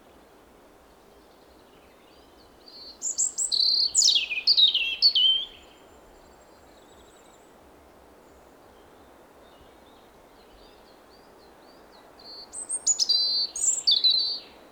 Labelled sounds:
European Robin (Erithacus rubecula)
- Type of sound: song